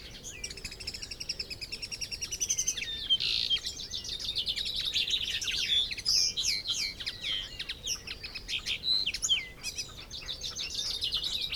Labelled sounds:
Common Chaffinch (Fringilla coelebs)
- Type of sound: song